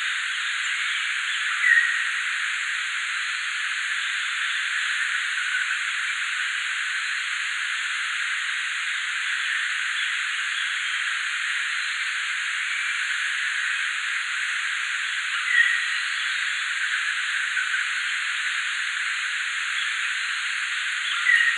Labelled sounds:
Green-headed Oriole (Oriolus chlorocephalus)
- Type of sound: call